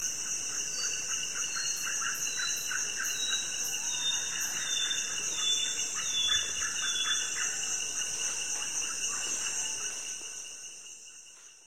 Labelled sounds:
Sabine's Puffback (Dryoscopus sabini)
- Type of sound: song
- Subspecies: sabini
- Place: Forêt classée de Yapo, Lagunes District, Ivory Coast
- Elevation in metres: 70
- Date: 2020-01-16 09:30
- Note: Heavily degraded secondary forest